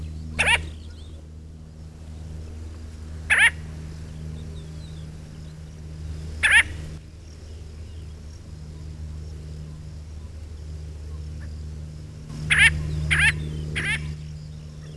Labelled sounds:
Gull-billed Tern (Gelochelidon nilotica)
- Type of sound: flight call
- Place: Diaccia Botrona marsh, Castiglione della Pescaia, Italy
- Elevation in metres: 0
- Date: 2008-06-01 11:00
- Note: background: plane engine